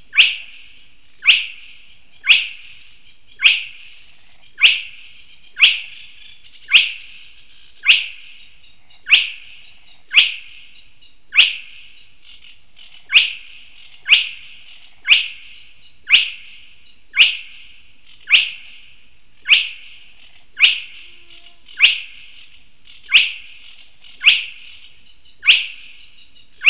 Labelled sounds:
Spotted Crake (Porzana porzana)
- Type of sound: song